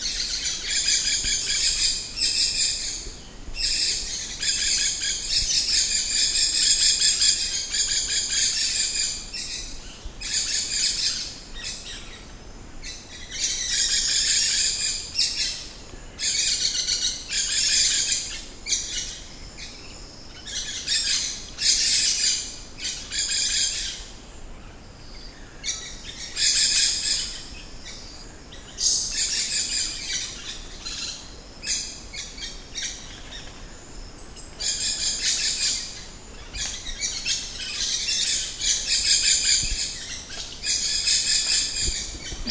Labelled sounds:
Duchess Lorikeet (Charmosynoides margarethae)
- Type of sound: call